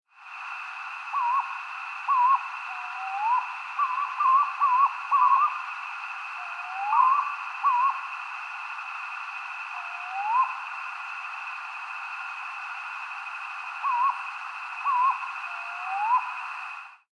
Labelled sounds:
Purple-throated Fruitcrow (Querula purpurata)
- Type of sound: song
- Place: La Selva biological station, Heredia, Costa Rica
- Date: 2010-03-13 14:00